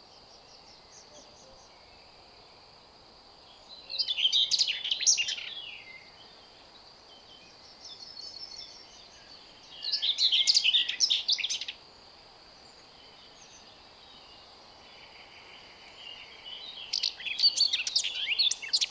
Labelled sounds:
Common Whitethroat (Curruca communis)